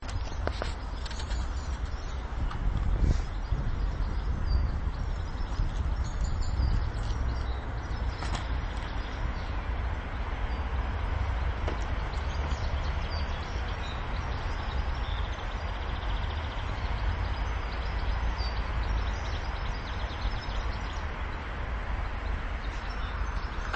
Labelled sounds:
European Goldfinch (Carduelis carduelis)
- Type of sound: song
- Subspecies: carduelis
- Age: adult
- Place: Bielsko-Biała-Maja/Dworzec (near Bielsko-Biała), Bielsko-Biała, Śląskie, Poland
- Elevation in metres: 320
- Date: 2021-05-12 16:07
- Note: low quality because of traffic noise